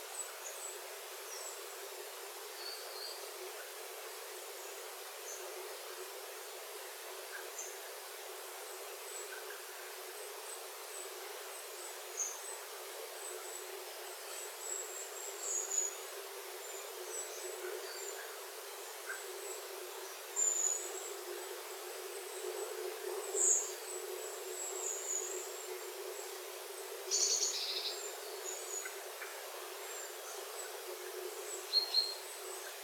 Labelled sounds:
Long-tailed Tit (Aegithalos caudatus)